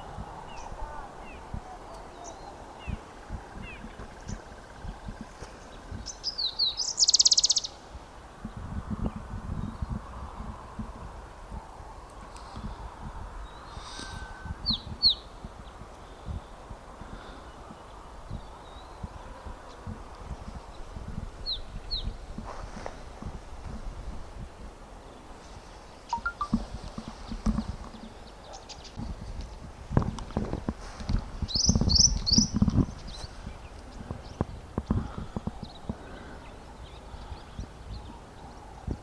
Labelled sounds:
White-bellied Sunbird (Cinnyris talatala)
- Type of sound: call